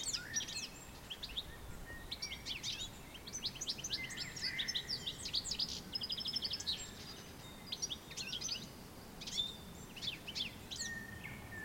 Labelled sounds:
European Goldfinch (Carduelis carduelis)
- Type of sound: song